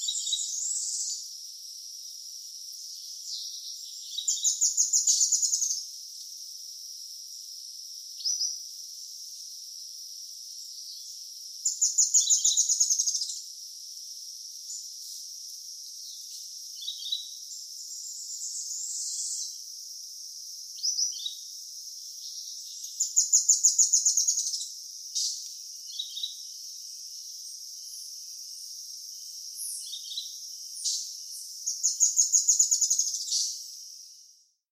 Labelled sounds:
Red-faced Spinetail (Cranioleuca erythrops)
- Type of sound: song